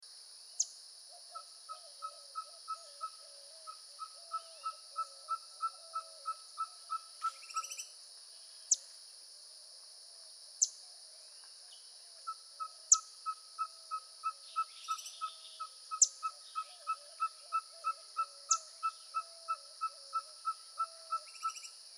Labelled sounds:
American Redstart (Setophaga ruticilla)
- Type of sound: call
- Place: Singayta, San Blas, Nayarit, Mexico
- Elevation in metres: 10
- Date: 2019-04-28 17:53